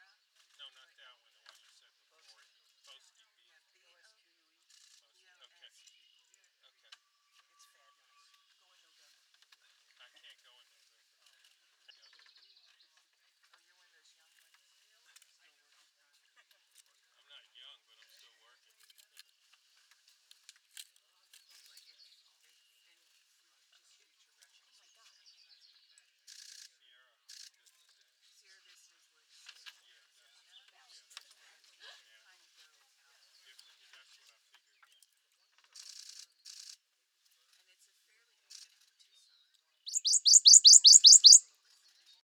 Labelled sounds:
Prothonotary Warbler (Protonotaria citrea)
- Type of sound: song